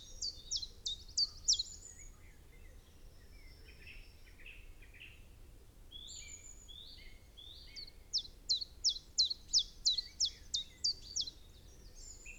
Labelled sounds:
Common Chiffchaff (Phylloscopus collybita)
- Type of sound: song